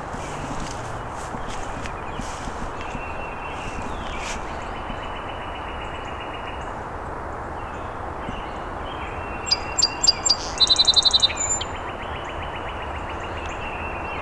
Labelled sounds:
Song Sparrow (Melospiza melodia)
- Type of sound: song